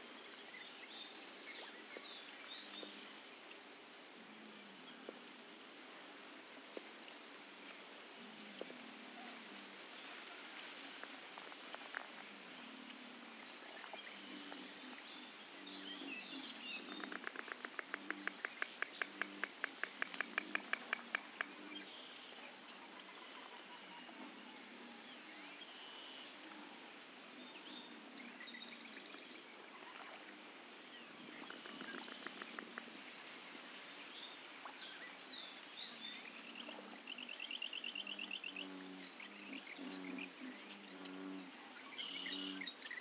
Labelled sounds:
Purple Gallinule (Porphyrio martinica)
- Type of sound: call